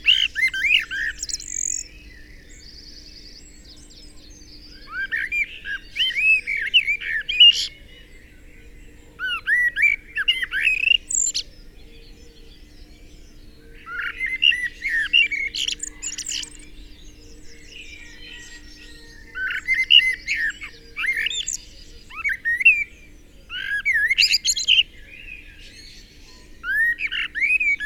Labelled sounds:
Common Blackbird (Turdus merula)